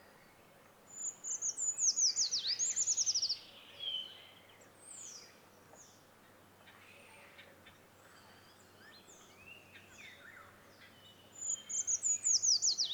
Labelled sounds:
Eurasian Treecreeper (Certhia familiaris)
- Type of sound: song
- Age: adult
- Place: Kudowa-Zdrój, Powiat kłodzki, Dolnośląskie, Poland
- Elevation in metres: 380
- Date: 2020-03-24 7:40